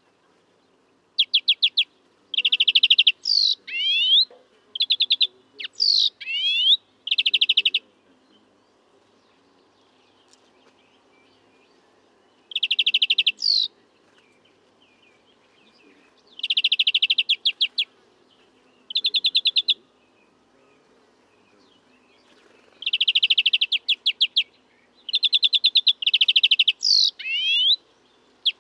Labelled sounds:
European Greenfinch (Chloris chloris)
- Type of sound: song